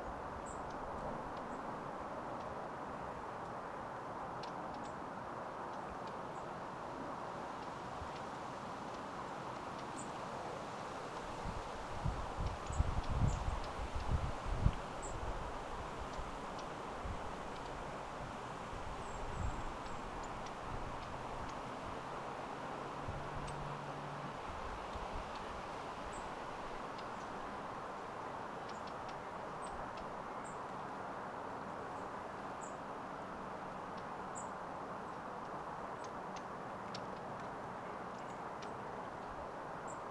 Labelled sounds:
Long-tailed Tit (Aegithalos caudatus)